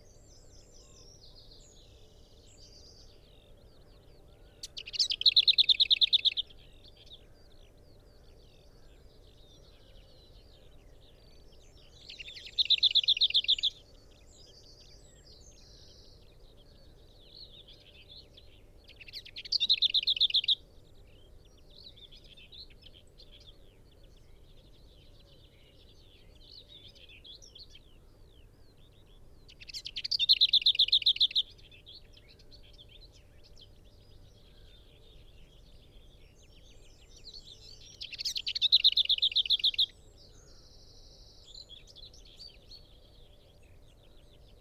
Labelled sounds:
Lesser Whitethroat (Curruca curruca)
- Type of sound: song